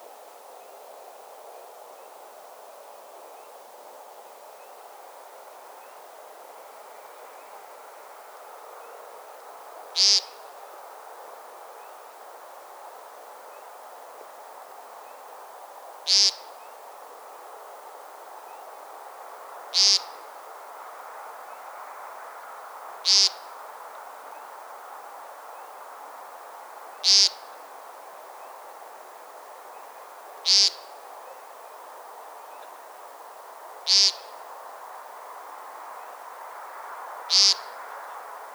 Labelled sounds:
American Woodcock (Scolopax minor)
- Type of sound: call